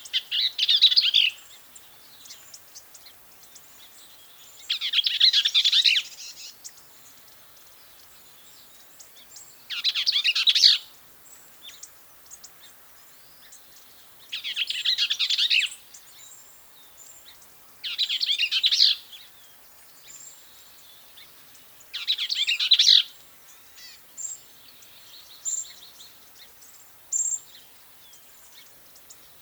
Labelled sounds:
Bell's Vireo (Vireo bellii)